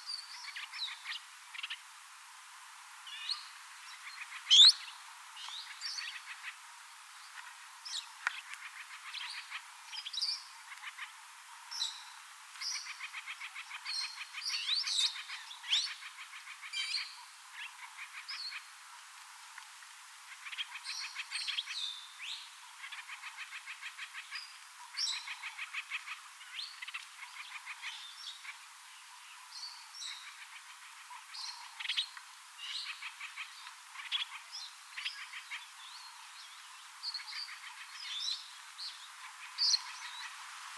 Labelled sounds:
Meyer's Parrot (Poicephalus meyeri)
- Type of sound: call